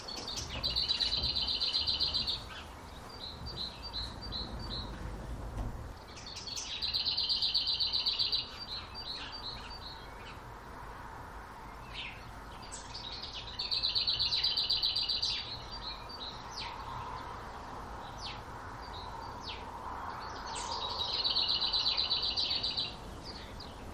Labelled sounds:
Lesser Whitethroat (Curruca curruca)
- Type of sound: song
- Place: Region Hannover (near Uetze), Niedersachsen, Germany
- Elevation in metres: 60
- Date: 2021-05-16 09:30
- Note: Tascam DR-05X - audio not modified. In garden environment